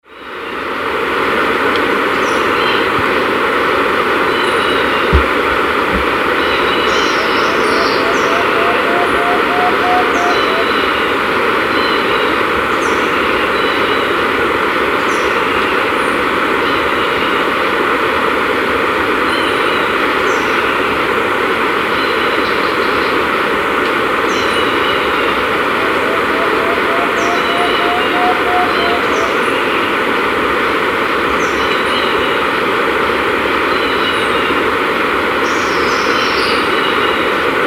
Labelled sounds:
Plain-backed Antpitta (Grallaria haplonota)
- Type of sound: song
- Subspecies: chaplinae
- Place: Zamora-Chinchipe: Río Bombuscaro, Ecuador
- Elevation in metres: 1000
- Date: 1997-01-26